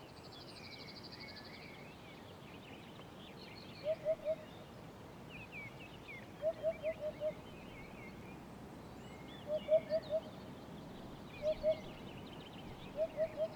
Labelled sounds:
Eurasian Hoopoe (Upupa epops)
- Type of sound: song